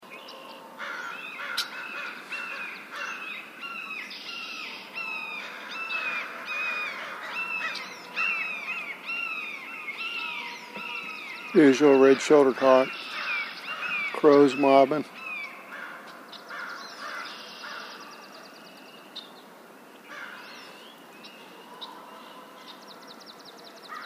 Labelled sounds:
Red-shouldered Hawk (Buteo lineatus)
- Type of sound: call
- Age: adult
- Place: Town of Harmony, Chautauqua County, New York, United States
- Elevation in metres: 440
- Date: 2021-04-24 09:00
- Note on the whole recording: A flock of crows modding a pair of Red-shouldered Hawks. Low Cut Filter Used 200 Hz, Normalized to -3dB. Background Species: Red-winged Blackbird, Swamp Sparrow, Canada Geese, Red-shouldered Hawk, American Crows